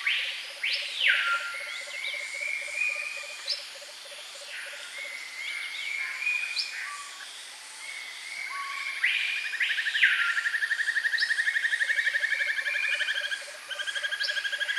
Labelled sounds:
White-necked Puffbird (Notharchus hyperrhynchus)